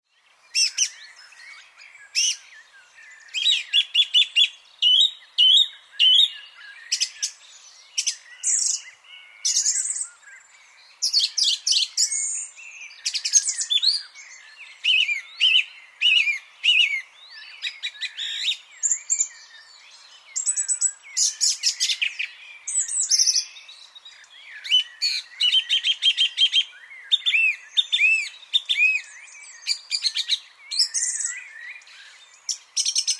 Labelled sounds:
Song Thrush (Turdus philomelos)
- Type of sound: song
- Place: Golfzangweg, Meijendel, Wassenaar, ZH, Netherlands
- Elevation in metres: 4
- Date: 2011-06-12 04:30
- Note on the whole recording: Full song at dawn. [52.127, 4.330]